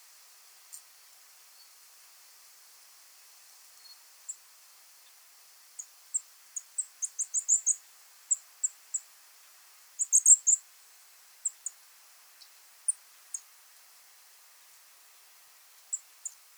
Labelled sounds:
Goldcrest (Regulus regulus)
- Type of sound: call